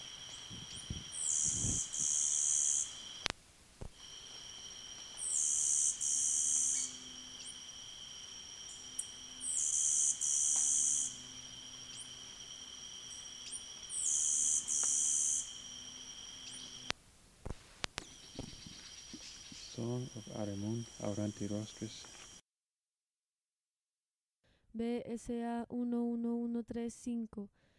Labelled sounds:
Orange-billed Sparrow (Arremon aurantiirostris)